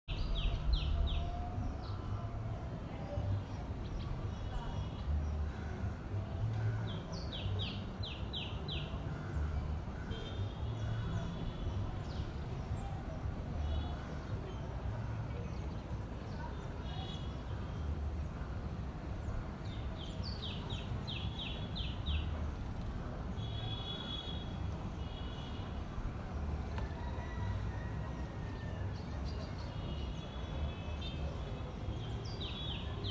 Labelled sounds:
Splendid Sunbird (Cinnyris coccinigastrus)
- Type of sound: song
- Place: Freetown, Western Area Urban, Western Area, Sierra Leone
- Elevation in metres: 40
- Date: 2018-11-17 16:00
- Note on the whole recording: There is city noise in the background